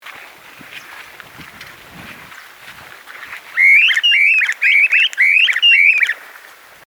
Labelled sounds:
Streamer-tailed Tyrant (Gubernetes yetapa)
- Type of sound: song
- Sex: female, male
- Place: Sapucaia, Rio de Janeiro, Brazil
- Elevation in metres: 320
- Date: 2017-08-28 14:30
- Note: Pair about 40ft away in top of leafless tree on denuded hillside, aggressively displaying in response to playback, flapping and raising wings and raising tail streamers. Habitat was sparsely vegetated grazing land. Same birds as XC388067